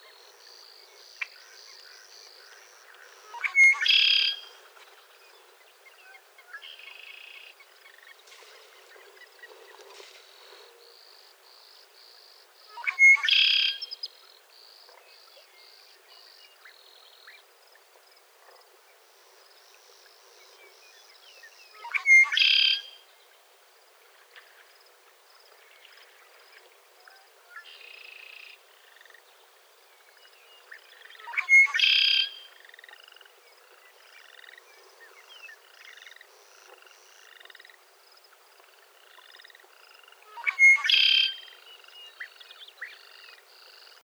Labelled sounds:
Red-winged Blackbird (Agelaius phoeniceus)